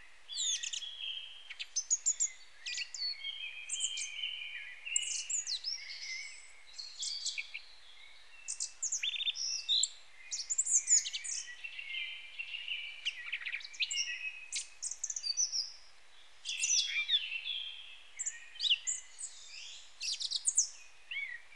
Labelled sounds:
Song Thrush (Turdus philomelos)
- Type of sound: song